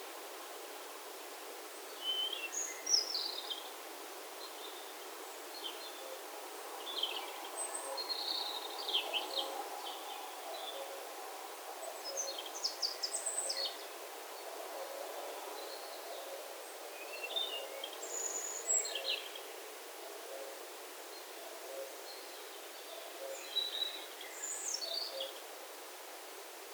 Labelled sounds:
European Robin (Erithacus rubecula)
- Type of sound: song